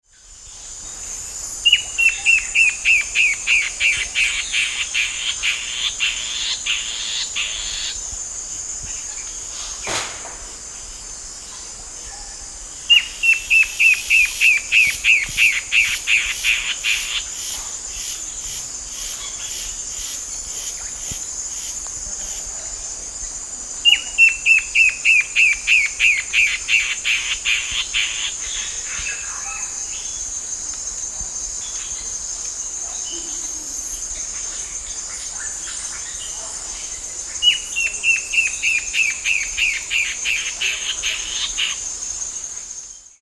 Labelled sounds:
Yellow-breasted Warbling Antbird (Hypocnemis subflava)
- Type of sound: song
- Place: Peru Amazon Manu Lodge, Madre de Dios, Peru
- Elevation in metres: 260
- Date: 2011-09-26 16:25